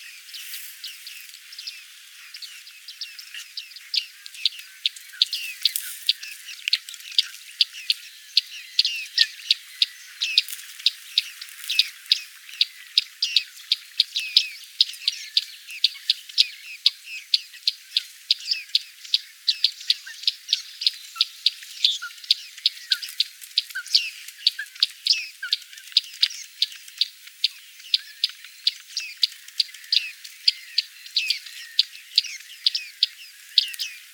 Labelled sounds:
Bearded Reedling (Panurus biarmicus)